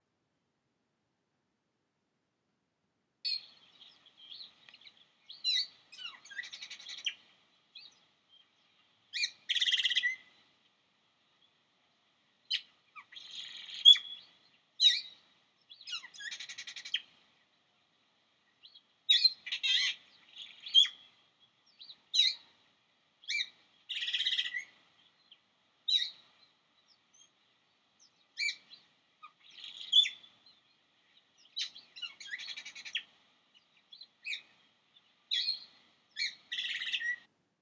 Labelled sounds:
Austral Blackbird (Curaeus curaeus)
- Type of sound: call, drumming, song
- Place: Colina, Chacabuco Province, Santiago Metropolitan Region, Chile
- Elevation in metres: 600
- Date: 2014-03-26 12:30